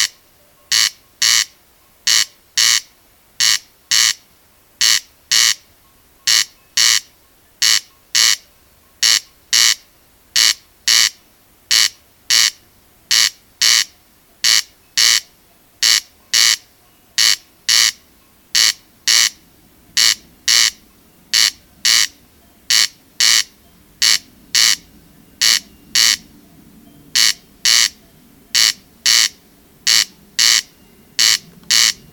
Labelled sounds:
Corn Crake (Crex crex)
- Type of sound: song